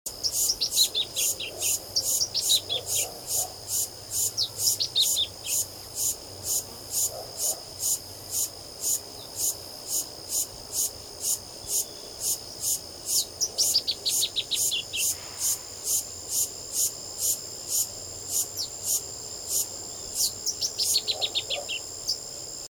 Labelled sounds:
Southern Yellowthroat (Geothlypis velata)
- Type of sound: song
- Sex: male
- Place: Atibaia, São Paulo, Brazil
- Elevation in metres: 800
- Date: 2013-02-26 10:00